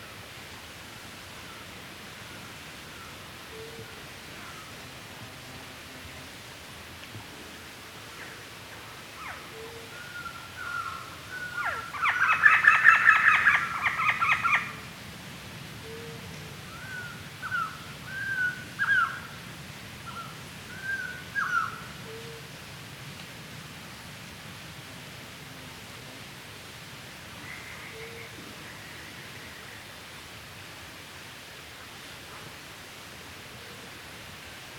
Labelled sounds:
White-tipped Quetzal (Pharomachrus fulgidus)